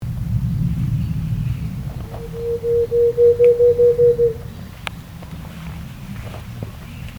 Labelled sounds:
Variegated Antpitta (Grallaria varia)
- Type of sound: song
- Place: Teresópolis, Rio de Janeiro, Brazil
- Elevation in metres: 1200
- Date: 2017-10-19 15:30